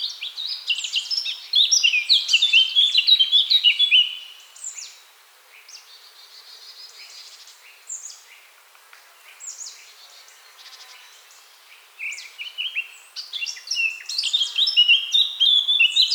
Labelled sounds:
Eurasian Blackcap (Sylvia atricapilla)
- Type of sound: song